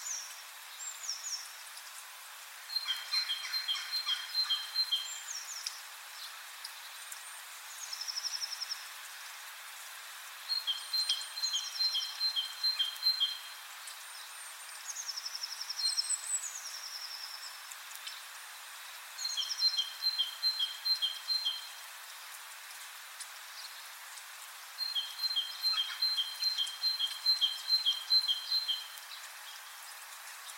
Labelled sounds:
Great Tit (Parus major)
- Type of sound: song